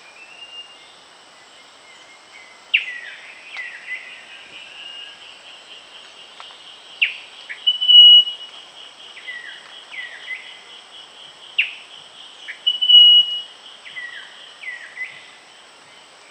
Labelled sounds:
Blackcap Illadopsis (Illadopsis cleaveri)
- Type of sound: song